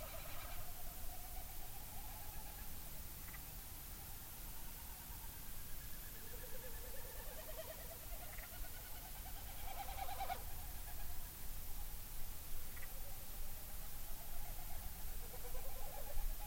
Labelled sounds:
Wilson's Snipe (Gallinago delicata)